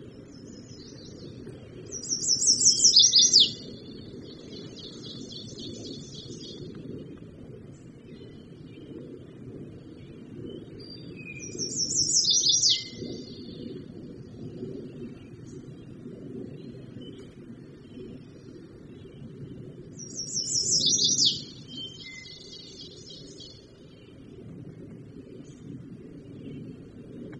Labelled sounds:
Chestnut-sided Warbler (Setophaga pensylvanica)
- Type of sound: song